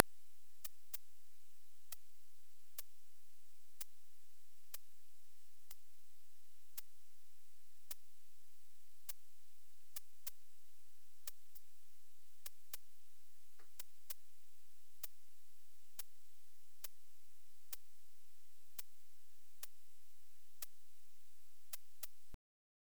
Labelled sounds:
Raymond's Bush-cricket (Yersinella raymondii)
- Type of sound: ? calling song
- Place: Baden-Württemberg, Walldorf bei Mannheim, 4 ix 2018, coll. Karsten Mosny, location:, Germany
- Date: 2018-09-11 20:44